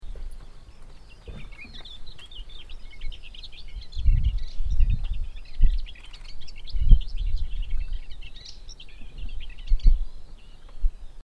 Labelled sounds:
Booted Warbler (Iduna caligata)
- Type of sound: song
- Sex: male
- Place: Dunrossness, Shetland Islands, Scotland, United Kingdom
- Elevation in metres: 10
- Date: 2020-06-01 16:30
- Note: Song from vagrant in garden